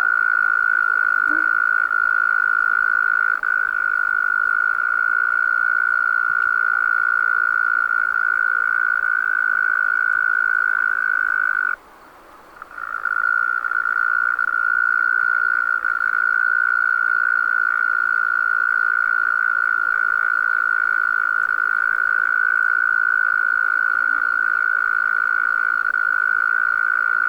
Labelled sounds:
European mole cricket (Gryllotalpa gryllotalpa)
- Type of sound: calling song